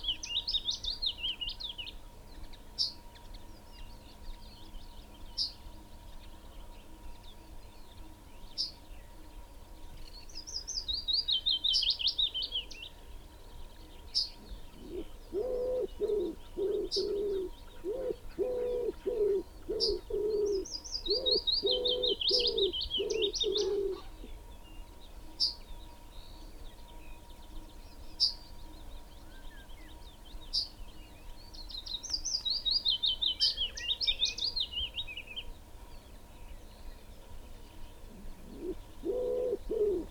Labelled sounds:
Willow Warbler (Phylloscopus trochilus)
- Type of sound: song